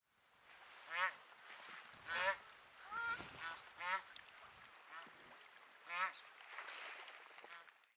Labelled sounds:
Bar-headed Goose (Anser indicus)
- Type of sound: call
- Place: Tuul River, near Hustai NP (approximate location), Mongolia
- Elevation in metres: 1100
- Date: 2019-07-08 14:00
- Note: Honking calls of adult with creche of young on river